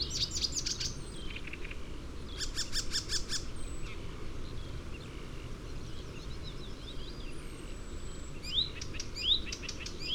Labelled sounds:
Icterine Warbler (Hippolais icterina)
- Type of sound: song